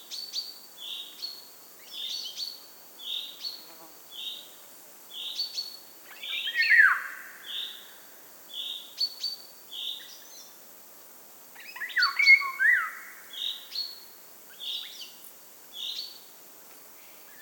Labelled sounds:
Eurasian Golden Oriole (Oriolus oriolus)